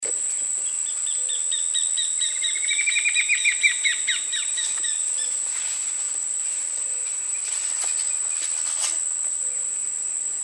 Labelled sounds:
Ancient Antwren (Herpsilochmus gentryi)
- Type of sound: song
- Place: Allpahuayo-Mishana Reserve, Loreto, Peru
- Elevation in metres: 130
- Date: 2013-12-23 15:30
- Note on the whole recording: Song in response to playback from a single male (unassociated with a flock) perched 15-20m up in taller trees over lower, open chamizal woodland